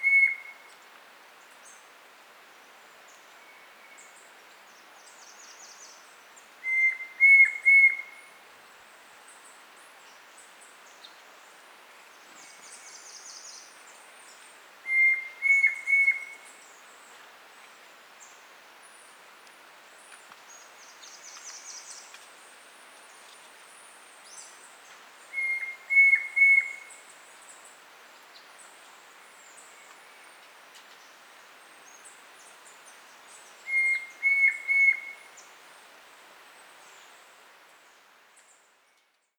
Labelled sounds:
White-bellied Antpitta (Grallaria hypoleuca)
- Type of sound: song